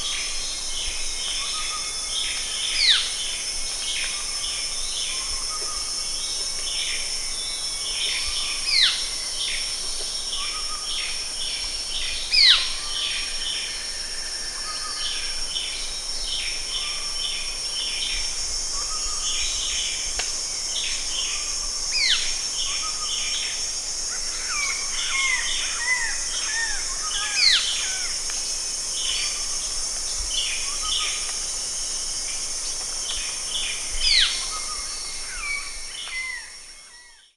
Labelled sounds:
Dark-throated Oriole (Oriolus xanthonotus)
- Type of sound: call
- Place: Danum Valley, Sabah, Borneo, Malaysia
- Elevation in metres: 300